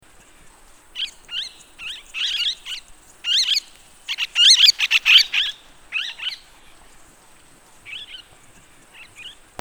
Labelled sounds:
Barred Parakeet (Bolborhynchus lineola)
- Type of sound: call
- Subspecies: tigrinus
- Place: Guacamayos Ridge, Napo, Ecuador
- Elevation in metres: 2200
- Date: 2012-01-25 06:45
- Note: natural vocalization; calls from a low flying flock of about 8 birds